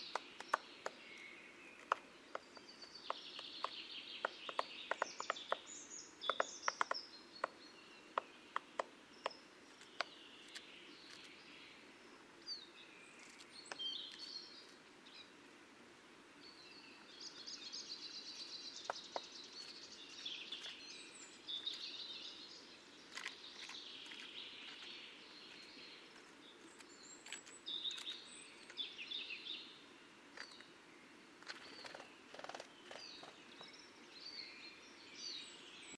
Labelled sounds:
Lesser Spotted Woodpecker (Dryobates minor)
- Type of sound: knockings